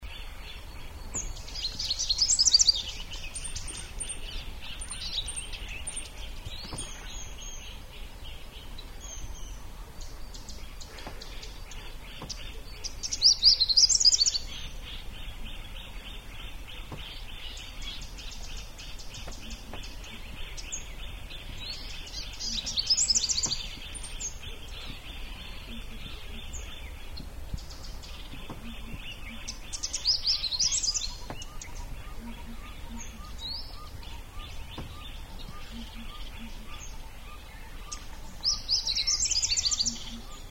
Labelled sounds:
White-bellied Sunbird (Cinnyris talatala)
- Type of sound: song
- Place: South Luangwa National Park Kapamba, Zambia
- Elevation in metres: 510
- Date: 2007-07-19